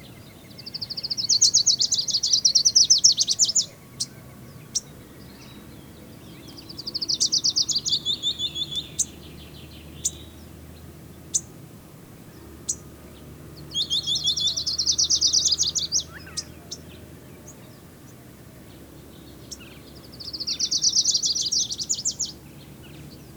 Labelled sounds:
Lucy's Warbler (Leiothlypis luciae)
- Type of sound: call, song
- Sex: male
- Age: adult
- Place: Agua Caliente Park, Tucson, Pima, Arizona, United States
- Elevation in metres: 850
- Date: 2022-03-16 08:00